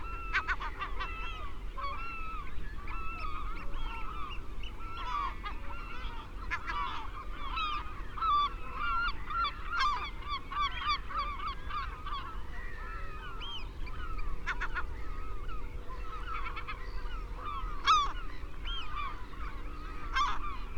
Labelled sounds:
Eurasian Oystercatcher (Haematopus ostralegus)